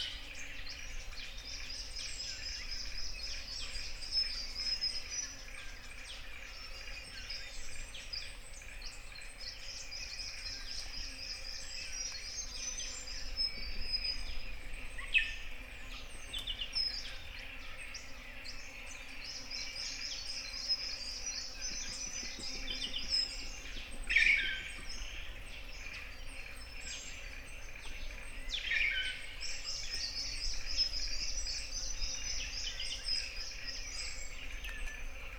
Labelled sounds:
Grey Currawong (Strepera versicolor)